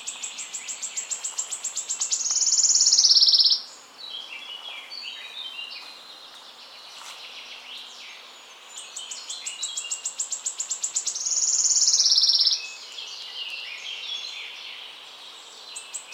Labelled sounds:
Wood Warbler (Phylloscopus sibilatrix)
- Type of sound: song